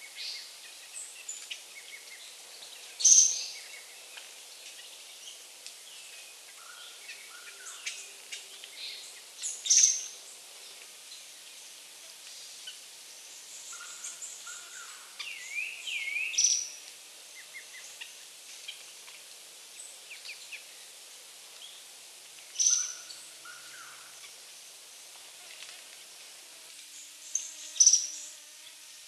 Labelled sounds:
Ochre-breasted Foliage-gleaner (Anabacerthia lichtensteini)
- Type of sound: call